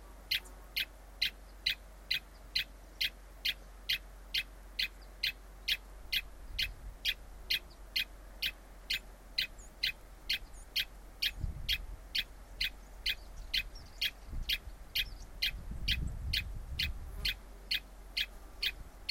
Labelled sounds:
Jalca Tapaculo (Scytalopus frankeae)
- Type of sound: song